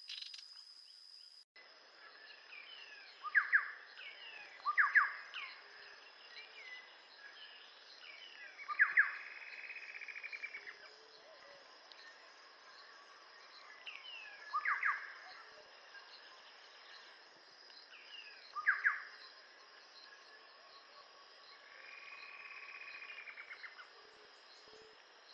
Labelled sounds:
Moustached Wren (Pheugopedius genibarbis)